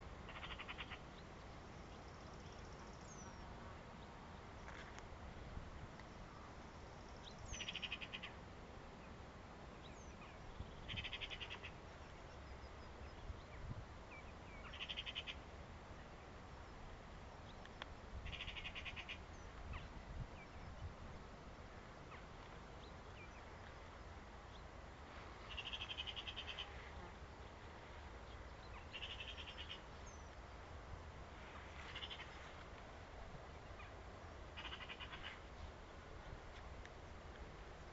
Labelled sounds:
Eurasian Magpie (Pica pica)
- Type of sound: call
- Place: Novocheboksarsk, gorod Novocheboksarsk, Chuvashia, Russian Federation
- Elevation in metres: 60
- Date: 2013-08-23 10:00